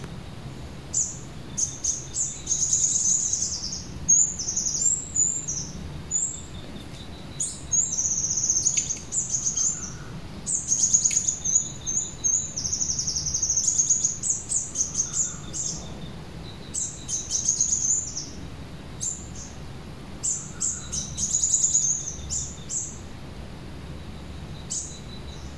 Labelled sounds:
Black-throated Sunbird (Aethopyga saturata)
- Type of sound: song
- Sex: male
- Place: Hin Tok, Mueang Nakhon Si Thammarat District, Chang Wat Nakhon Si Thammarat, Thailand
- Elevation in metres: 950
- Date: 2020-12-12 09:30